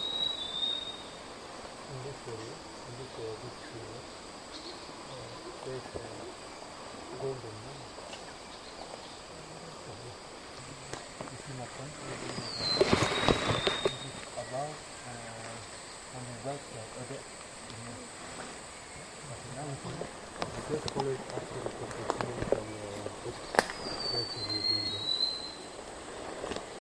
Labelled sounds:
Rufous-backed Fantail (Rhipidura rufidorsa)
- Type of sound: call